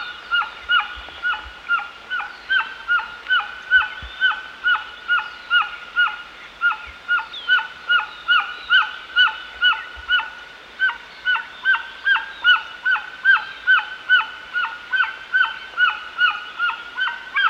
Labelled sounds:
White-winged Guan (Penelope albipennis)
- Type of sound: call